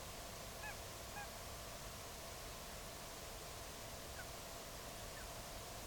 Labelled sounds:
Eurasian Coot (Fulica atra)
- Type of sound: nocturnal flight call
- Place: Arrondissement de Poitiers (near Liniers), Vienne, Nouvelle-Aquitaine, France
- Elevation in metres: 130
- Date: 2022-03-21 03:30